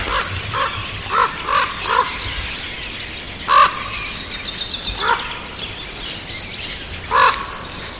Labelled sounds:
Northern Raven (Corvus corax)
- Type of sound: call
- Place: Vogelkijkhut Waterleidingduinen (near Vogelenzang), Zandvoort, Noord-Holland, Netherlands
- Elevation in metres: 10
- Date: 2014-03-05 10:00